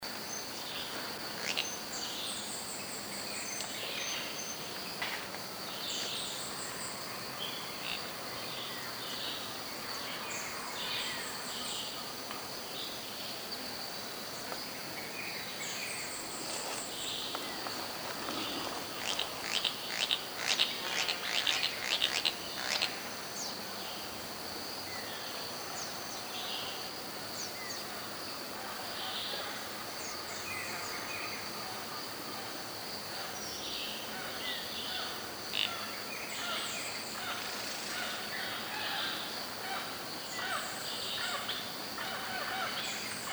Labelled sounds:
Black-tailed Tityra (Tityra cayana)
- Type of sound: song
- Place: Reserva Biológica de Sooretama, ES, Brazil
- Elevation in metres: 90
- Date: 1998-10-29 08:00
- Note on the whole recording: humid lowland forest - 5 birds at top of 25m high tree